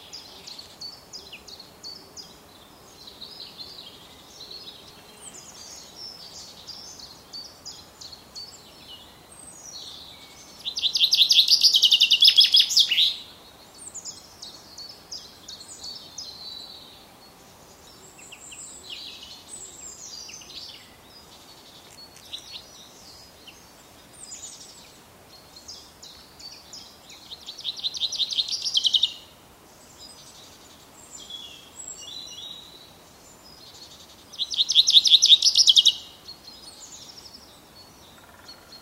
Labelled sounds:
Common Chaffinch (Fringilla coelebs)
- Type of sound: song